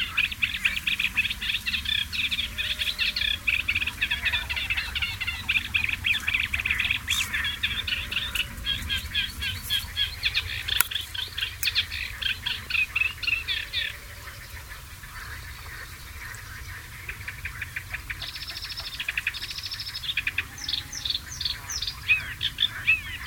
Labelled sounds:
Eurasian Reed Warbler (Acrocephalus scirpaceus)
- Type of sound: song